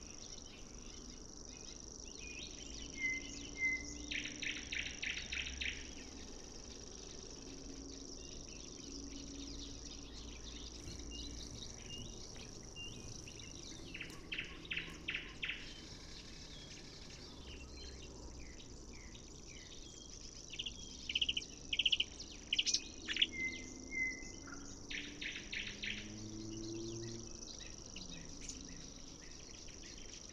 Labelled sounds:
Marsh Warbler (Acrocephalus palustris)